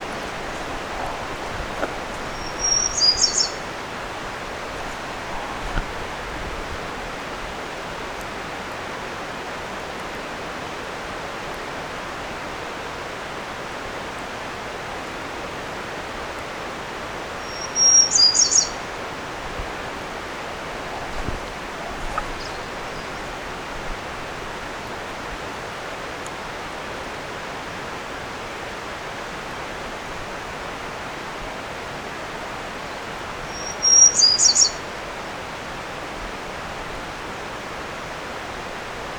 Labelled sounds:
Hermit Warbler (Setophaga occidentalis)
- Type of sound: song
- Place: Gold Creek, Hyak, Kittitas County, WA, United States
- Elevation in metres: 870
- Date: 2012-06-24 12:30